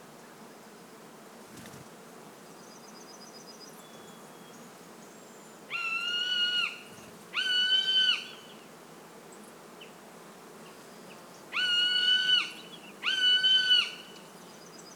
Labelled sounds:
Common Buzzard (Buteo buteo)
- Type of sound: begging call